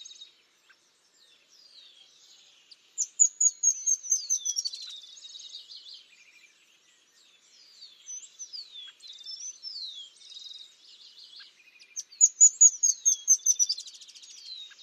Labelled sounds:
Ash-browed Spinetail (Cranioleuca curtata)